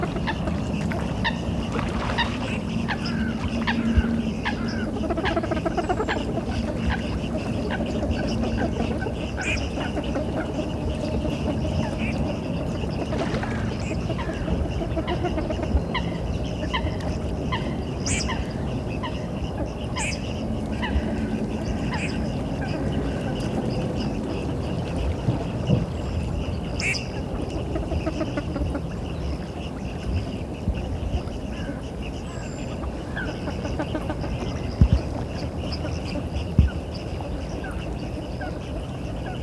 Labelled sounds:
Red-crested Pochard (Netta rufina)
- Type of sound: call
- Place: Lüscherz, Erlach, Bern, Switzerland
- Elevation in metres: 440
- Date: 2021-01-20 10:30
- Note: two call types of several birds. low, soft grunting call emitted by a group of alert individuals at close range